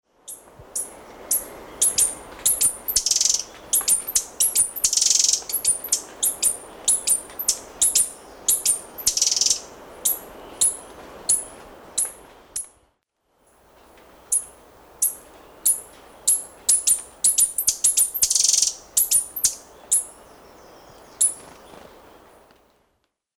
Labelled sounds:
Dusky Bush Tanager (Chlorospingus semifuscus)
- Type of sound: call, song
- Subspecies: semifuscus
- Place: Pichincha: Mindo area, Ecuador
- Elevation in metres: 1600